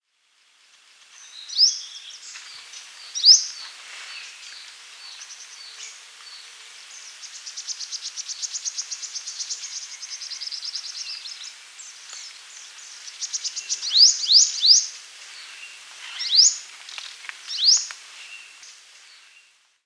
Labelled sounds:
Purple Sunbird (Cinnyris asiaticus)
- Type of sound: call
- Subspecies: intermedius
- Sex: male
- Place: West end of Oktwin - Paukkhaung Road, Bago Yoma, Bago Region, Myanmar
- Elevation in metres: 240
- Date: 2020-01-09 09:25